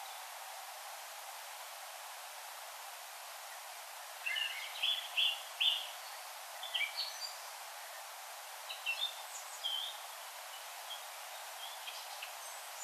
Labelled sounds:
Song Thrush (Turdus philomelos)
- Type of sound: song